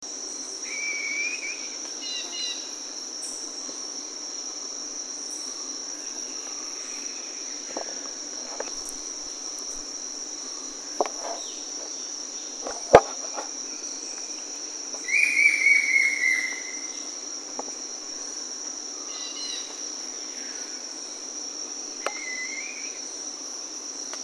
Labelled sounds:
Olivaceous Flatbill (Rhynchocyclus olivaceus)
- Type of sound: single cal
- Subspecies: olivaceus
- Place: RPPN Estação Veracel, Porto Seguro, Bahia, Brazil
- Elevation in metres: 90
- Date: 2015-10-03 07:00